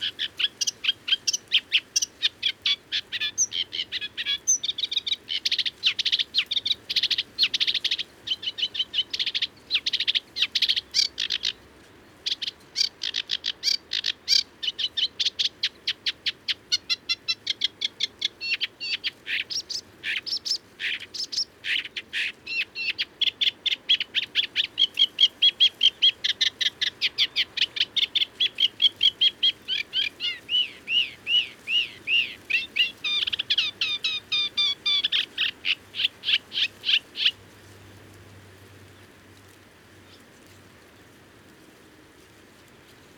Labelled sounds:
Eurasian Reed Warbler (Acrocephalus scirpaceus)
- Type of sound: song